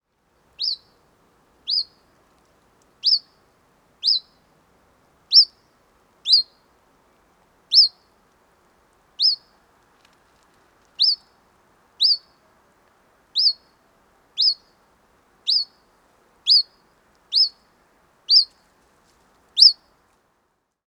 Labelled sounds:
Common Chiffchaff (Phylloscopus collybita)
- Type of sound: call
- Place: Isle of Skye Quarry, Holmfirth, West Yorkshire, England, United Kingdom
- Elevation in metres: 440
- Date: 2023-09-13 08:51
- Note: Slightly atypical calls